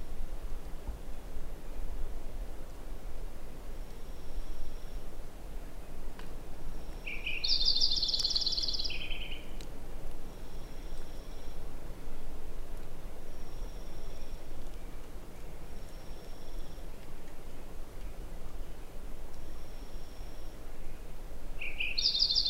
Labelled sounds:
Lincoln's Sparrow (Melospiza lincolnii)
- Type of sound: song